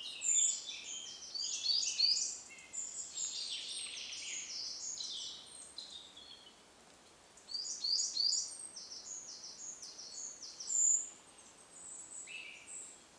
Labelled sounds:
Eurasian Treecreeper (Certhia familiaris)
- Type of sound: call